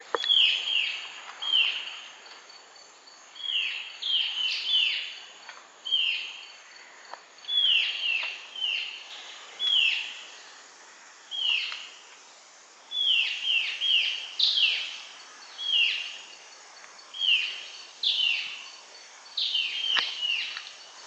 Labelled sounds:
Spot-winged Antbird (Myrmelastes leucostigma)
- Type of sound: call
- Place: Atta Rainforest Lodge, Guyana
- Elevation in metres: 110
- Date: 2019-10-04 11:30
- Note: Uncommon rapidly delivered call notes